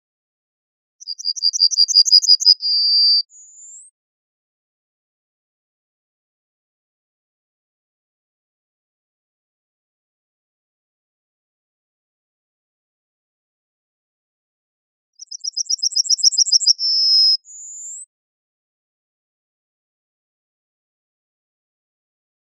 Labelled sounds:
Yellowhammer (Emberiza citrinella)
- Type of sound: song
- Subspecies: be
- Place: sieradzki, województwo łódzkie, Poland
- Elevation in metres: 140
- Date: 2019-05-12 16:00